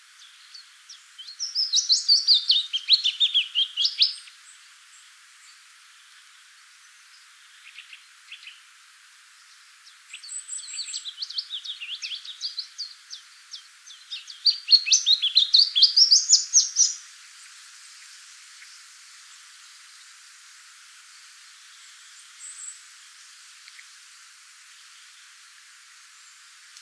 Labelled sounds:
Willow Warbler (Phylloscopus trochilus)
- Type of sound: song